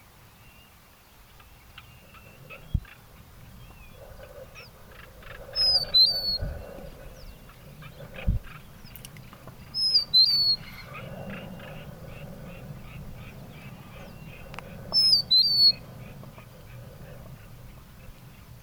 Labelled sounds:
Rufous-naped Lark (Mirafra africana)
- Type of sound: song